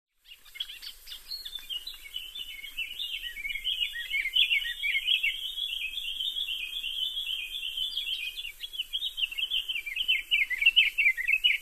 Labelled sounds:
Grey Longbill (Macrosphenus concolor)
- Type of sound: song
- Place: Nyamibe Forest (Bonkro), Ghana
- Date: 2022-03-21 11:00